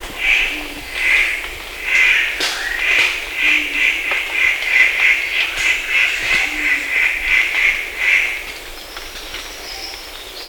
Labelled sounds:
Paradise Riflebird (Ptiloris paradiseus)
- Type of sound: call
- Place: O'Reilly, Scenic Rim Regional, Queensland, Australia
- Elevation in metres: 1000
- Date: 2017-01-10 06:00
- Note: Protracted call